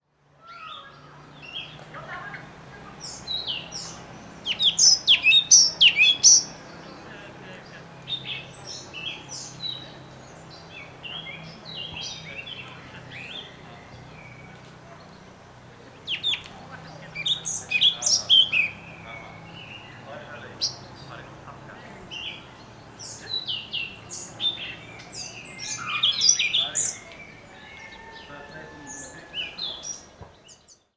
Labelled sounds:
Atlas Pied Flycatcher (Ficedula speculigera)
- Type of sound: call, song
- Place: Ain Soltane, Ghardimaou, Gouvernorat de Jendouba, Tunisia
- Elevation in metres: 750
- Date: 2015-05-14 17:00